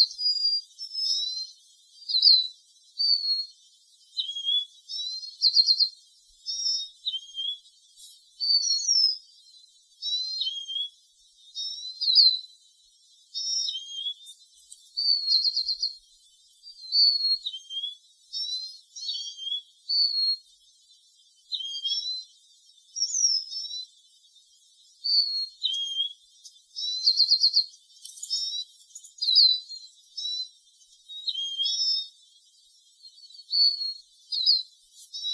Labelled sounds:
Lesser Goldfinch (Spinus psaltria)
- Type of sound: song